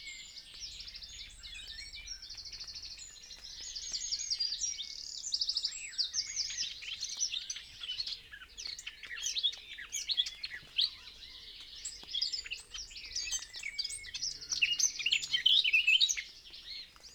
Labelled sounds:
Eurasian Blackcap (Sylvia atricapilla)
- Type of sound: song